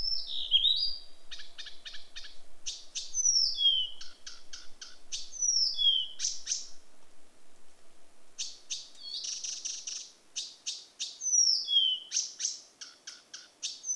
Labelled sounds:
Blyth's Reed Warbler (Acrocephalus dumetorum)